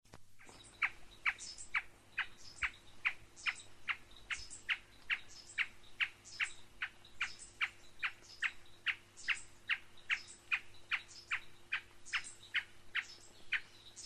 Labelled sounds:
Rufous-vented Tapaculo (Scytalopus femoralis)
- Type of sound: call
- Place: below Abra Patricia, San Martin, Peru
- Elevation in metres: 2100
- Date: 2006-05-31
- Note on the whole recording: beginning of call missing